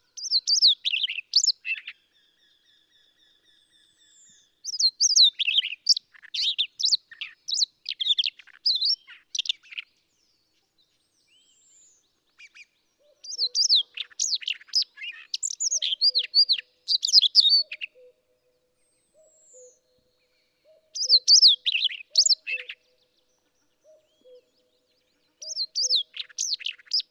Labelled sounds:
Siberian Rubythroat (Calliope calliope)
- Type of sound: song